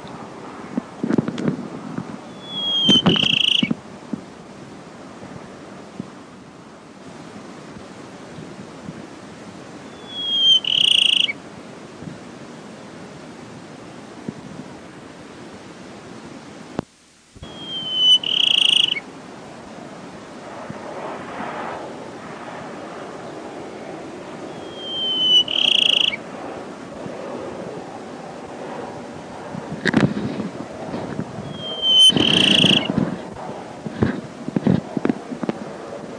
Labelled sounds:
African Rock Pipit (Anthus crenatus)
- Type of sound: song